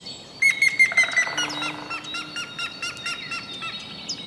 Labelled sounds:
Grey-headed Woodpecker (Picus canus)
- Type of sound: song
- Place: Wetteraukreis (near Niddatal), Darmstadt, Hessen, Germany
- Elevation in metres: 160
- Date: 2021-03-26 08:00